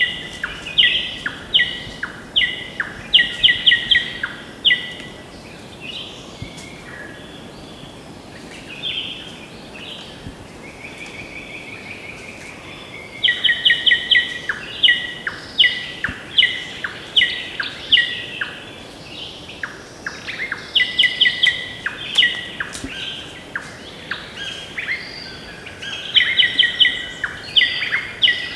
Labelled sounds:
Greater Racket-tailed Drongo (Dicrurus paradiseus)
- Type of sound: song
- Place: Cát Tiên National Park, Vietnam
- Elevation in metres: 130
- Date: 2023-03-04 07:03